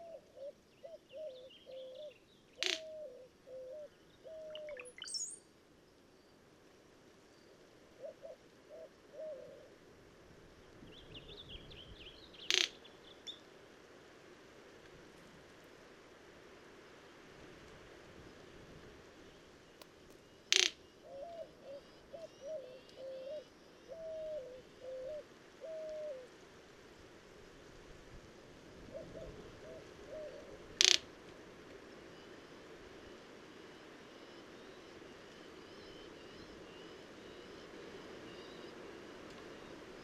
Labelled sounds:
Greater Roadrunner (Geococcyx californianus)
- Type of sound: bill rattle